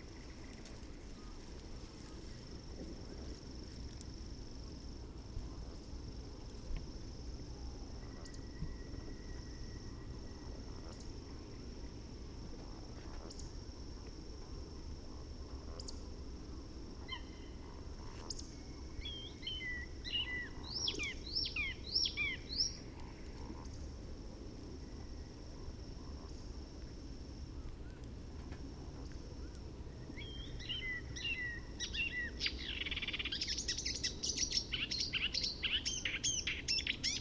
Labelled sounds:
Marsh Warbler (Acrocephalus palustris)
- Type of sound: song